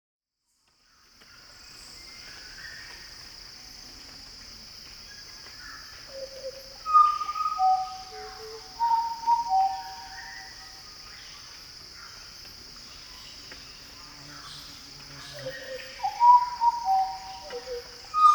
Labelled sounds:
Hooded Butcherbird (Cracticus cassicus)
- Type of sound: song
- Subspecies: cassicus
- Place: near Malagufuk, Klasow Valley, Sorong, Papua Barat, Indonesia
- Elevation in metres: 100
- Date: 2019-08-19 07:30